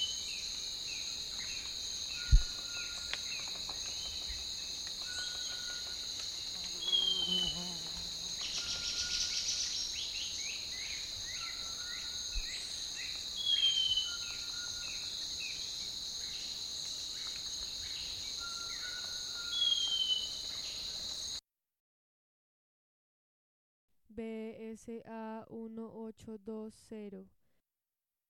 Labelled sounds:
Collared Gnatwren (Microbates collaris)